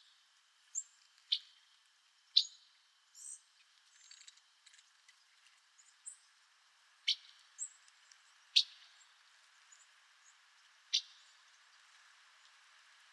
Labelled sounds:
Dickcissel (Spiza americana)
- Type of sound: call